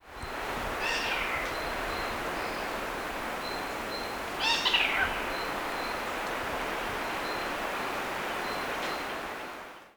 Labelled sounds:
Squirrel Cuckoo (Piaya cayana)
- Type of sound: call
- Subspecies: mesura
- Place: Cabañas San Isidro, Cosanga, Napo, Ecuador
- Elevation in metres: 2100
- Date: 2015-02-26 15:30
- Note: Sennheiser ME66 +FEL 3.5 MX + Sony M10